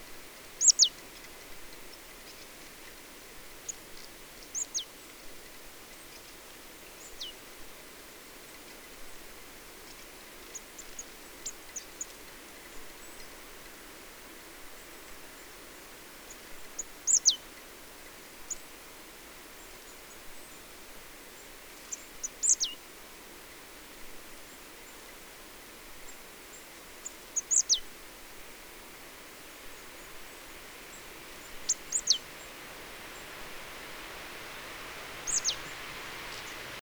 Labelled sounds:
Marsh Tit (Poecile palustris)
- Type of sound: call